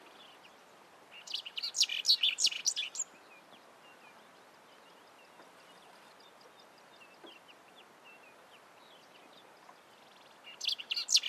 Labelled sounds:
Lark-like Bunting (Emberiza impetuani)
- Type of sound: song
- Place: Grahamstown, Western District, Eastern Cape, South Africa
- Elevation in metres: 500
- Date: 2019-04-28 11:00
- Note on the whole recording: Bird seen calling from a shrub on the roadside near flat open plains with a couple of scattered bushes